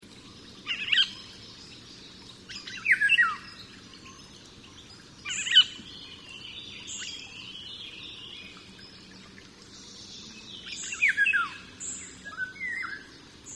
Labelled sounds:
Eurasian Golden Oriole (Oriolus oriolus)
- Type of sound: call, song
- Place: Abrera, El Baix Llobregat, Catalunya, Spain
- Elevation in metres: 100
- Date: 2021-07-10 08:45